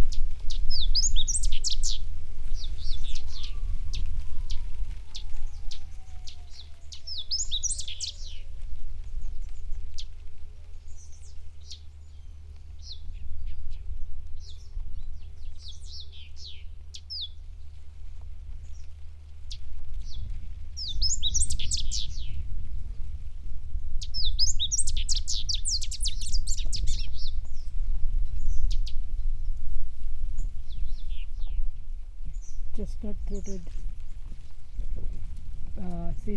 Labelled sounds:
Chestnut-throated Seedeater (Sporophila telasco)
- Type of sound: song